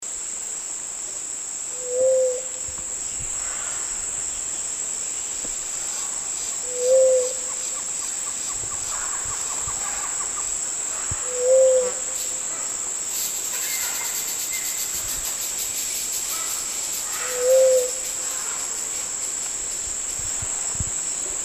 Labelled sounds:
Grey-fronted Dove (Leptotila rufaxilla)
- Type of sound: song
- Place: Manu Wildlife Centre, Madre de Dios, Peru
- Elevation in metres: 250
- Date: 2009-12-02